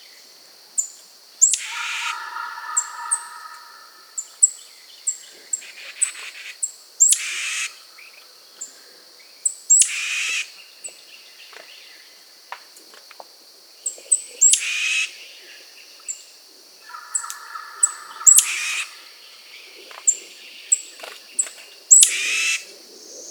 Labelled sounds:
Tufted Titmouse (Baeolophus bicolor)
- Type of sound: call
- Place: Goethe State Park, Levy County, Florida, United States
- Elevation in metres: 20
- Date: 2022-03-16 07:26